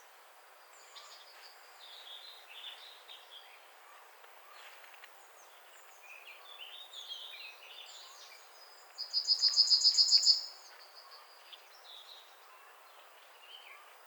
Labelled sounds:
Yellowhammer (Emberiza citrinella)
- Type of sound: song